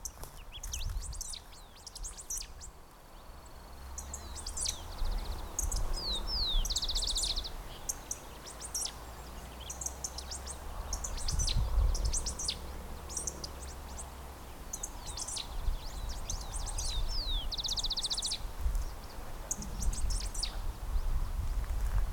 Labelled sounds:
Pampa Finch (Embernagra platensis)
- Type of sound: call, song
- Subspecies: olivascens
- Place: Mina Clavero, Córdoba, Argentina
- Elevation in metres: 900
- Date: 2021-10-09 08:30
- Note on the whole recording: Grupo de varios indivudos en Campo la Gloria - 2km al O de Mina Clavero